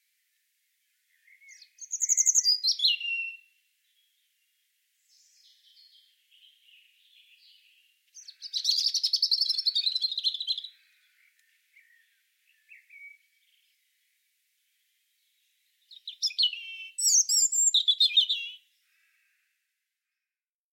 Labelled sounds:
European Robin (Erithacus rubecula)
- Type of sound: song